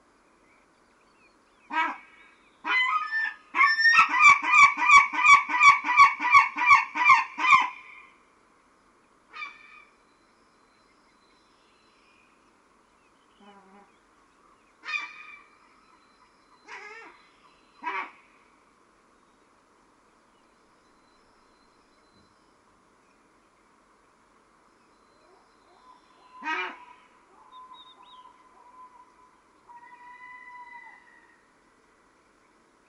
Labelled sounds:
European Herring Gull (Larus argentatus)
- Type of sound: call
- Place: Straumsbukta SNI, Norway
- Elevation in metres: 10
- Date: 2014-04-30 05:00
- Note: Zoom H6 DIY-mic in parabola